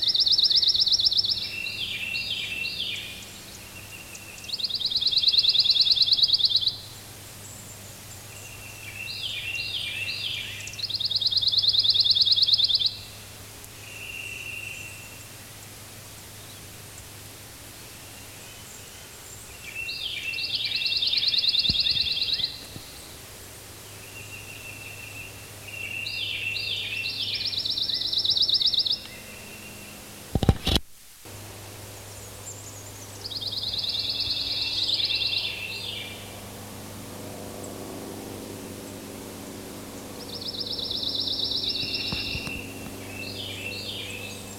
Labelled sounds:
Pine Warbler (Setophaga pinus)
- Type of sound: song